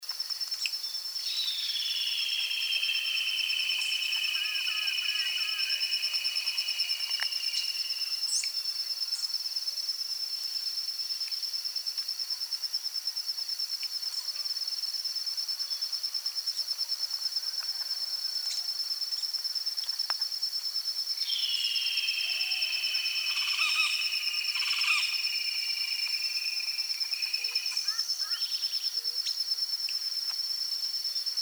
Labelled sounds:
Varzea Thrush (Turdus sanchezorum)
- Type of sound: calls (2 types)